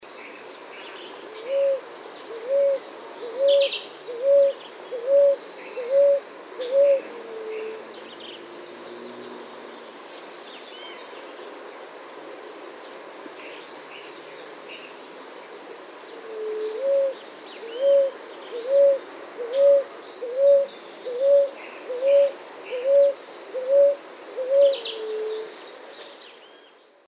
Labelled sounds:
Ruddy Ground Dove (Columbina talpacoti)
- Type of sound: song
- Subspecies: talpacoti
- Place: Cunha. Sítio Paraitinga, Brazil
- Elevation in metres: 780
- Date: 2002-12-31 07:02
- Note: Farmland with patches of forest. After playback